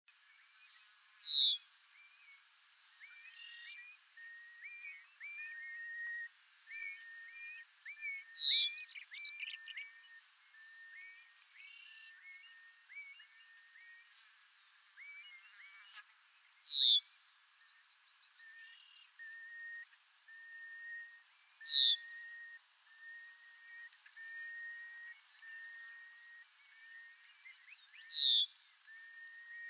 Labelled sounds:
Red-winged Blackbird (Agelaius phoeniceus)
- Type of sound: call, song
- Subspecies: fortis
- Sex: male
- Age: adult
- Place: Clover Valley, Elko County, Nevada, United States
- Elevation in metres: 1700
- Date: 2018-06-12 10:51
- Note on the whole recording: apparently a buzzy song, unless it is an alarm call; interval shortened at 1:23